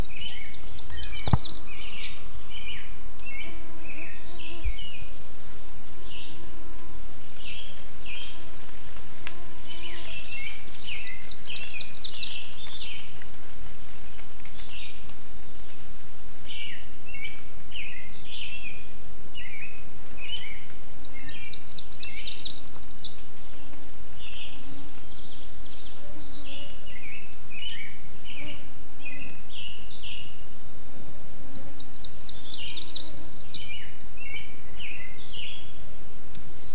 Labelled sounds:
Northern Parula (Setophaga americana)
- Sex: male
- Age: adult
- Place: Route 303 And R2T, Canada
- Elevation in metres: 60
- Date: 2020-07-16 06:36